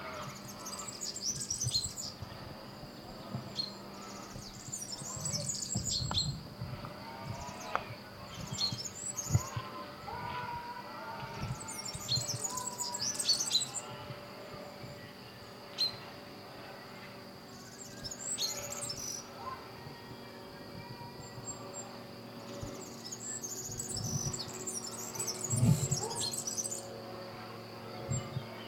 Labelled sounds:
European Serin (Serinus serinus)
- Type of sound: song